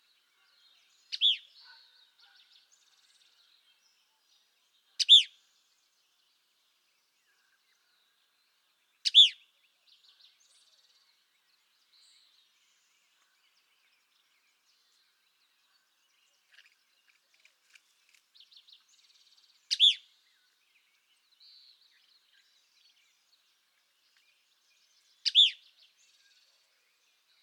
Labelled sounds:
Cassin's Kingbird (Tyrannus vociferans)
- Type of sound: call
- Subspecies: vociferans
- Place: San Pablo Etla, Oaxaca, Mexico
- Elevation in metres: 1700
- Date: 2021-04-09 07:30